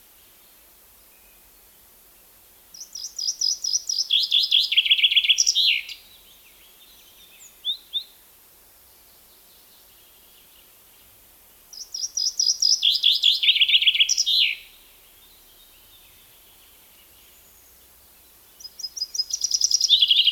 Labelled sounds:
Common Chaffinch (Fringilla coelebs)
- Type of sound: song